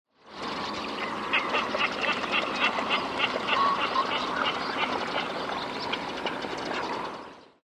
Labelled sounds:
Ferruginous Duck (Aythya nyroca)
- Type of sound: flight call
- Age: adult
- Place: Gmina Cyców, łęczyński, Lubelskie, Poland
- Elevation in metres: 170
- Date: 2020-05-02 06:00